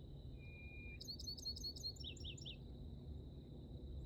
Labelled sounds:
Bachman's Sparrow (Peucaea aestivalis)
- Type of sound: song
- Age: adult
- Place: Yeehaw Junction, Osceola County, Florida, United States
- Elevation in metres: 20
- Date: 2022-04-13